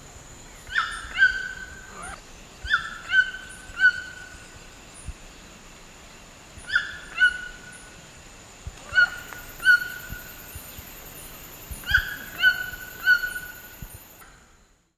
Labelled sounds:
White-throated Toucan (Ramphastos tucanus)
- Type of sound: song